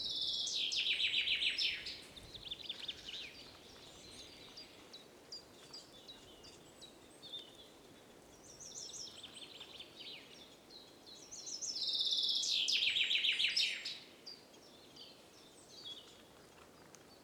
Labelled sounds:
Common Chaffinch (Fringilla coelebs)
- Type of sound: song